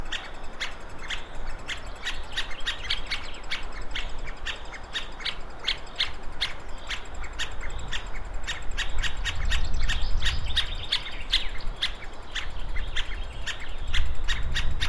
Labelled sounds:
Eurasian Three-toed Woodpecker (Picoides tridactylus)
- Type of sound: alarm call
- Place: Gmina Komańcza, sanocki, Województwo podkarpackie, Poland
- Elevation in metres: 550
- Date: 2018-06-27 18:00